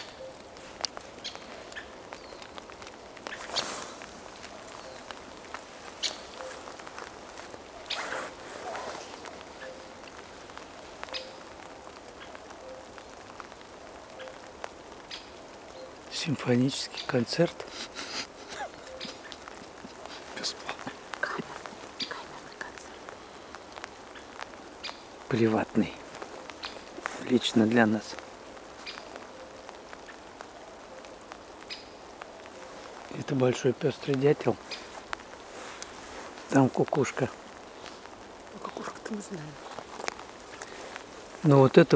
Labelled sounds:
Common Cuckoo (Cuculus canorus)
- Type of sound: song